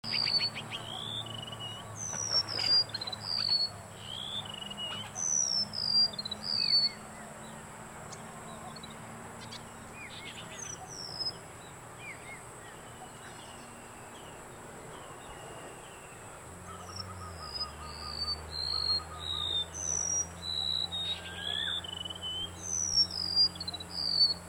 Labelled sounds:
Golden-bellied Gerygone (Gerygone sulphurea)
- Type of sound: song
- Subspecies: sulphurea
- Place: Kinta Wetlands, nr Ipoh, Perak, Malaysia
- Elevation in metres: 20
- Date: 2009-11-23 10:15